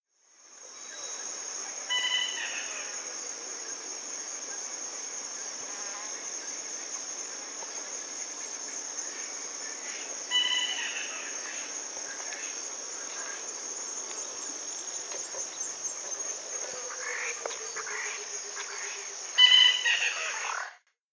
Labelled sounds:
White-throated Francolin (Campocolinus albogularis)
- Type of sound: call
- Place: Mole National Park, Ghana
- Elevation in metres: 460
- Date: 2014-04-18 18:30
- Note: Mole airstrip, just before dusk